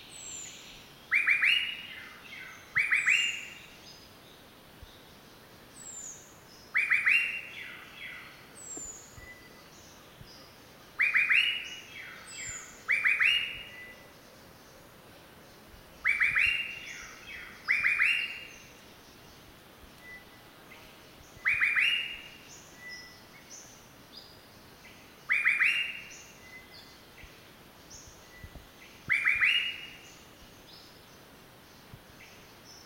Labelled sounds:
Fülleborn's Boubou (Laniarius fuelleborni)